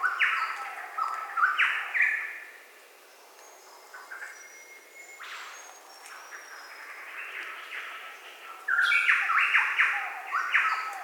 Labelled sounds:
Chowchilla (Orthonyx spaldingii)
- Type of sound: song